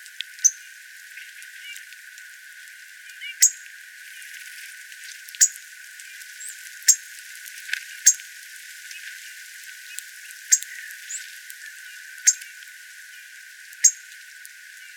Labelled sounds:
Hawfinch (Coccothraustes coccothraustes)
- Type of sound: call